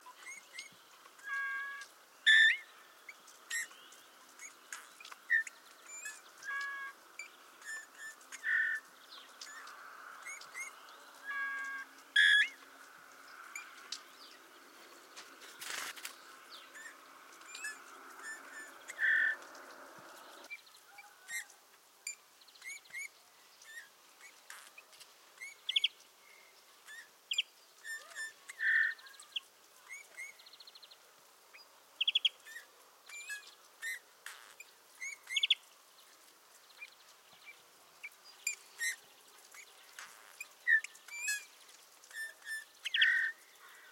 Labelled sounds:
Eurasian Bullfinch (Pyrrhula pyrrhula)
- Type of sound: song
- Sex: male
- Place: Straumsbukta SNI, Norway
- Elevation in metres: 10
- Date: 2018-04-04 17:00
- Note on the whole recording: Zoom F4 Telinga Pro-x PIP. -2C and snow on ground